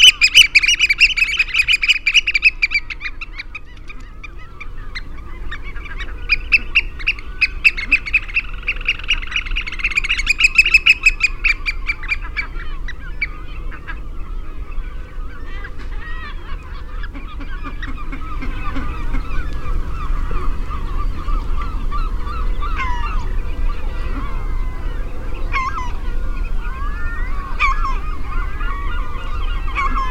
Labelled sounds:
Common Shelduck (Tadorna tadorna)